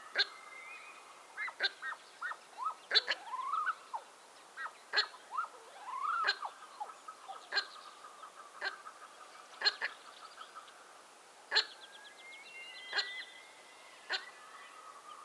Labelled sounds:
Altai Snowcock (Tetraogallus altaicus)